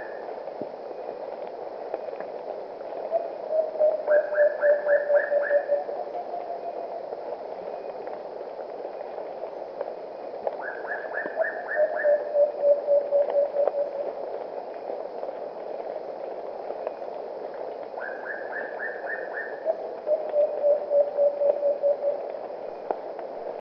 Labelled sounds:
White-eared Brown Dove (Phapitreron leucotis)
- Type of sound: song